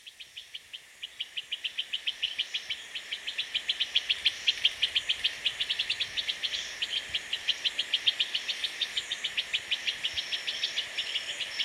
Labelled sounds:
Two-banded Warbler (Myiothlypis bivittata)
- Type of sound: call, song
- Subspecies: bivittata
- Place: Manu Andean Slope, Cuzco, Peru
- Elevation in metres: 1000
- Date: 1995-06-27 10:00
- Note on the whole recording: ID certainty 100%. (Archiv. tape 30 side B track 20 seq. A)